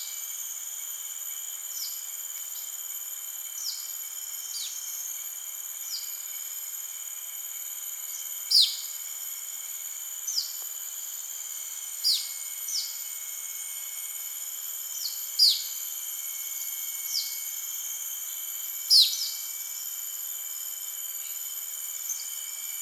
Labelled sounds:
Lesser Green Leafbird (Chloropsis cyanopogon)
- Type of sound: call